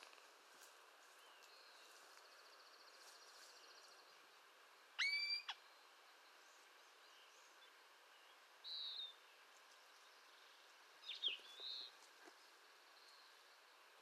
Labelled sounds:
Eared Quetzal (Euptilotis neoxenus)